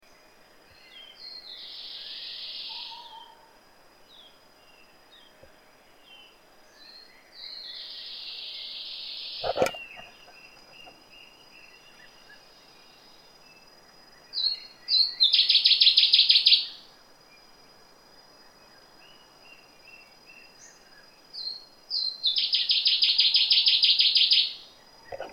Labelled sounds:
Barratt's Warbler (Bradypterus barratti)
- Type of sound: song
- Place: Woodbush Forest Reserve, Mopani, Limpopo, South Africa
- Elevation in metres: 1400
- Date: 2019-01-05 06:02